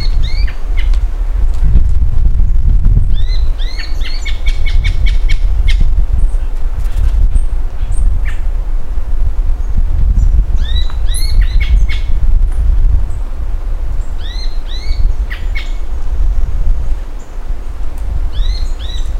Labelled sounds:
Rufous Spinetail (Synallaxis unirufa)
- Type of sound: song